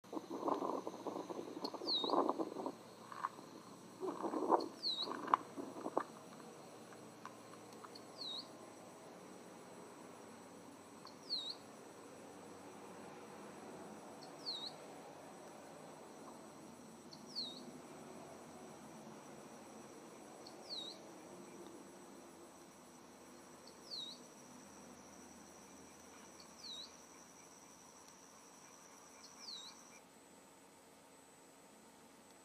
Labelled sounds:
Spot-tailed Nightjar (Hydropsalis maculicaudus)
- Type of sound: song
- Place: San Isidro, Santa Cruz de Yojoa, Departamento de Cortés, Honduras
- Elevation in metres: 650
- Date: 2017-05-27 18:30